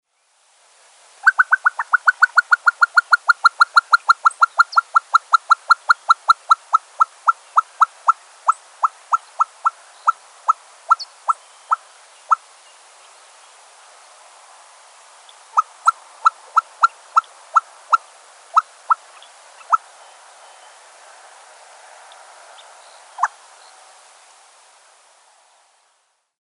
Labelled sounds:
Moustached Turca (Pteroptochos megapodius)
- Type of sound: song
- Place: Farallones, Santiago, Region Metropolitana, Chile
- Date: 2003-10-14